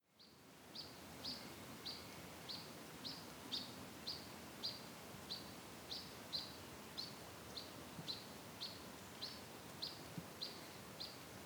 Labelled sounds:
European Pied Flycatcher (Ficedula hypoleuca)
- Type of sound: call
- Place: Naturpark Stromberg-Heuchelberg, Baden-Württemberg, Germany
- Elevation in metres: 380
- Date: 2018-08-26 16:20
- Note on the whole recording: Female and at least one fledgling in deciduous (mainly oak) forest. High-pass filter 75 Hz 48 dB, 400 Hz 6 dB